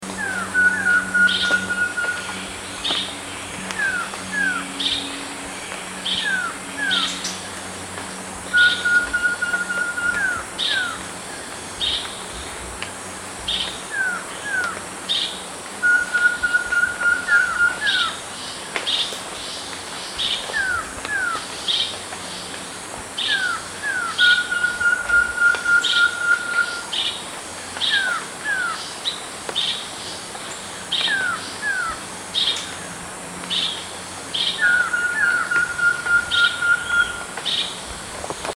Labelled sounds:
Central American Pygmy Owl (Glaucidium griseiceps)
- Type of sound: song
- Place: La Selva, Sarapiqui, Heredia, Costa Rica
- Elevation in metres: 70
- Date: 2019-07-19 07:30